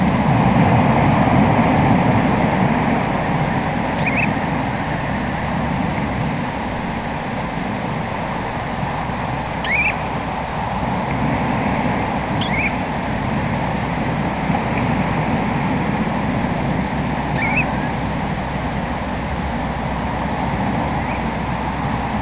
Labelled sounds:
Common Ringed Plover (Charadrius hiaticula)
- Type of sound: nocturnal flight call
- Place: Ireland (near Ballyvoge), Cork, County Cork, Ireland
- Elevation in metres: 50
- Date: 2021-08-28 05:00